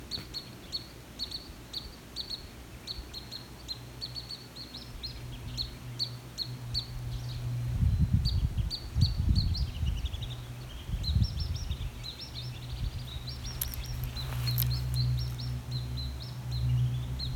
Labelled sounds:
Pygmy Nuthatch (Sitta pygmaea)
- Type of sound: call
- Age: adult
- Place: Olive Ridge Campground (near Allenspark), Boulder County, Colorado, United States
- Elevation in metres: 2500
- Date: 2020-04-29 10:13
- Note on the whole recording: natural vocalization from a Ponderosa Pine, bird carrying nesting material